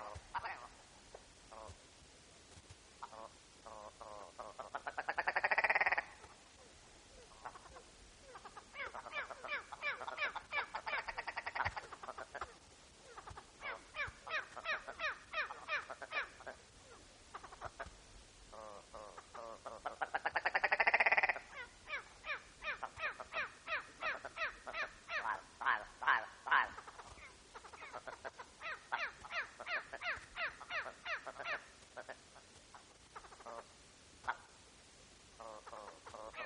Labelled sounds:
Willow Ptarmigan (Lagopus lagopus)
- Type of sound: call